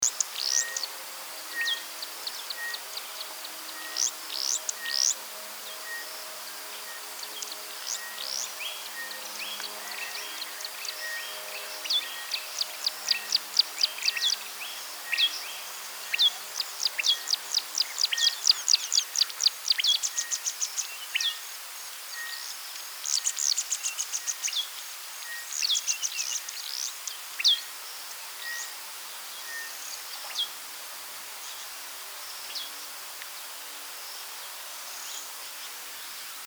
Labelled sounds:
Tawny-flanked Prinia (Prinia subflava)
- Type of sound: song
- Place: PDs Patch, W of Arusha, Arusha Region, Tanzania
- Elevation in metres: 1400
- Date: 2017-11-07 08:06